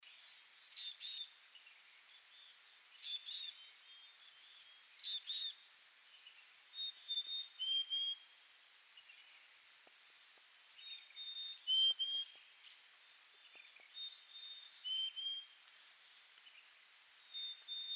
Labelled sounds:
Mountain Chickadee (Poecile gambeli)
- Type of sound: call, song
- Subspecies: baileyae
- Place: Rose Mine Valley, San Bernardino Mountains, San Bernardino, California, United States
- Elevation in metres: 2000
- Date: 2001-05-22 05:20